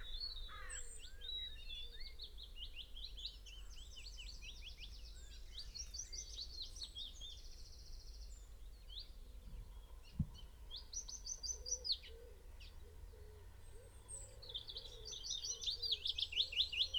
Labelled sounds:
Willow Warbler (Phylloscopus trochilus)